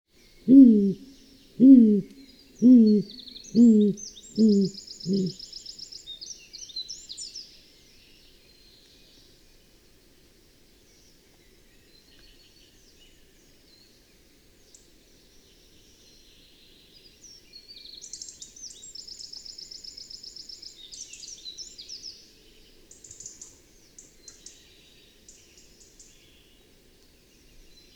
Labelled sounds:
Great Grey Owl (Strix nebulosa)
- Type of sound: song
- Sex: male
- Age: adult
- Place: Ljusdal Municipality, Gävleborgs län, Sweden
- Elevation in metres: 420
- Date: 2021-06-07 03:09
- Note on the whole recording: Telinga Pro X + Zoom H1n. Recorded at close distance, at approx 15 meter calling straight into the microphone. Probably a non-breeding male. Called repeatedly during 2.5 hours